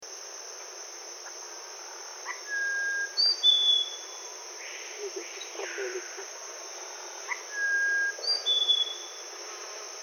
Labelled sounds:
Musician Wren (Cyphorhinus arada)
- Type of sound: song
- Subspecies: modulator
- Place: Machadinho d'Oeste, Rondônia, Brazil
- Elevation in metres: 90
- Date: 2014-02-09 10:00